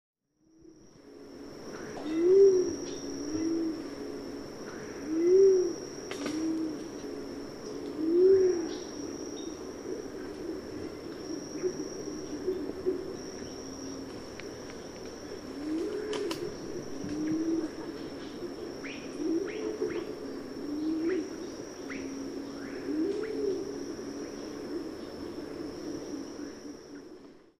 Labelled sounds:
Metallic Pigeon (Columba vitiensis)
- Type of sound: song
- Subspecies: vitiensis
- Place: Vunisea - Namara Road, Kadavu, Fiji
- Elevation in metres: 100
- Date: 2012-06-28 13:16
- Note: Natural vocalisation. Same birds as XC 109223.Birds singing in between feeding in a fruiting tree in top strata of a patch of secondary forest. Recording Equipment: Telinga Pro 7 Stereo Dat Mic, Sound Devices 702